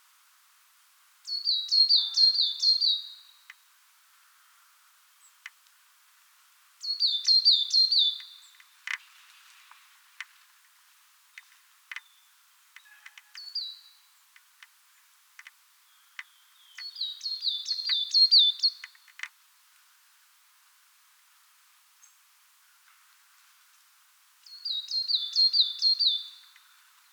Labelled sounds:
Coal Tit (Periparus ater)
- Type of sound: song